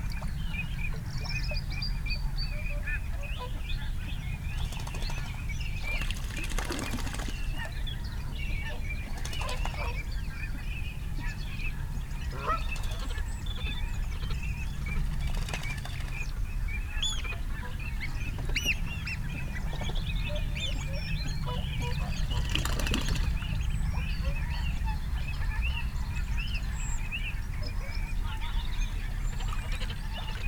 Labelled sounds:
Song Thrush (Turdus philomelos)
- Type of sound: song